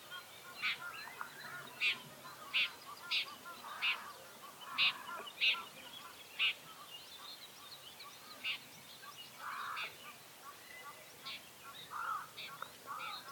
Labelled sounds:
Red-backed Shrike (Lanius collurio)
- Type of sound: song
- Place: Huijbergen, Woensdrecht, Noord-Brabant, Belgium
- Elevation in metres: 20
- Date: 2021-06-01 10:00